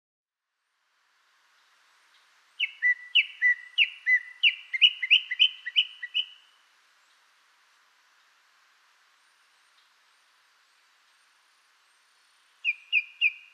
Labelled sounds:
Japanese Thrush (Turdus cardis)
- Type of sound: song
- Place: Karuizawa forest, Nagano Prefecture, Japan
- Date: 2015-05-18 9:00